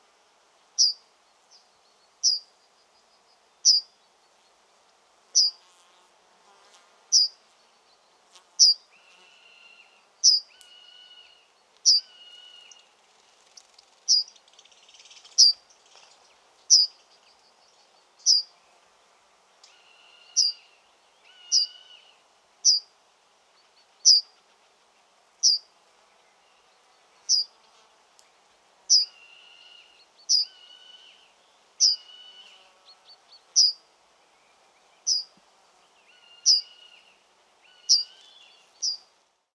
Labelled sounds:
Yellowhammer (Emberiza citrinella)
- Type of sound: alarm call